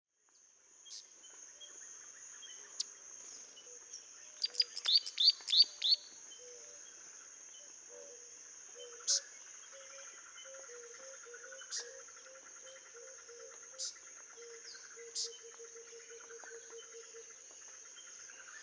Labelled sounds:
Tawny-flanked Prinia (Prinia subflava)
- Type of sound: song
- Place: Kakum NP, Ghana
- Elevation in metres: 140
- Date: 2017-11-05 07:31